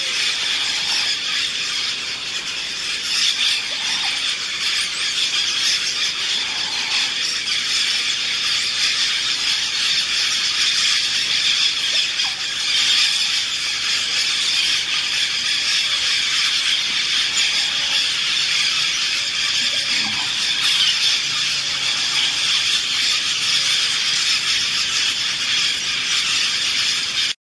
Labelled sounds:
White-winged Parakeet (Brotogeris versicolurus)
- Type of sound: song